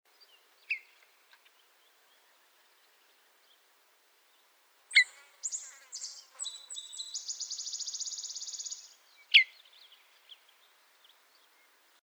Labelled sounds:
Bullock's Oriole (Icterus bullockii)
- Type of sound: call, churk calls
- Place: Rodeo, Hidalgo County, New Mexico, United States
- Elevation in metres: 1200
- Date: 2013-07-28 07:48